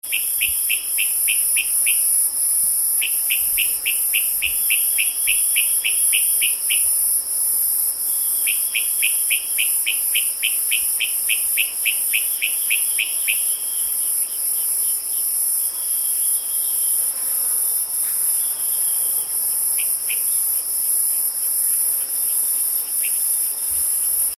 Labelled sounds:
Grey Apalis (Apalis cinerea)
- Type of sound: song
- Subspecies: cinerea
- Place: Lake Awing, Bamenda Highlands, Cameroon
- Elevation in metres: 1300
- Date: 2012-04-06